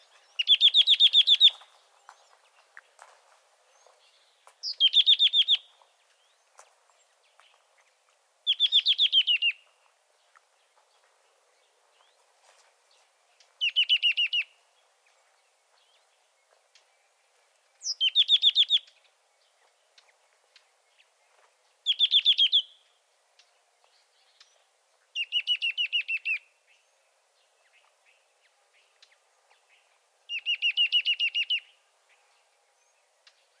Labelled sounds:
White-naped Tit (Machlolophus nuchalis)
- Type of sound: song
- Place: Nakhatrana Nana, Kutch, Gujarat, India
- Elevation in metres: 170
- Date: 2019-01-06 08:00